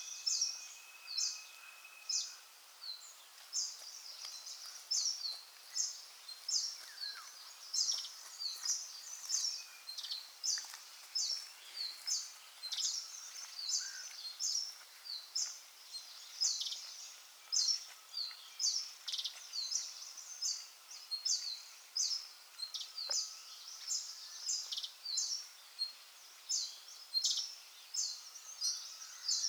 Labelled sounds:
Ultramarine Flycatcher (Ficedula superciliaris)
- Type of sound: call
- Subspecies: aestigma
- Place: Tambon Pong Nam Ron, Amphoe Fang, Chang Wat Chiang Mai, Thailand
- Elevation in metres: 1600
- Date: 2016-02-29 07:00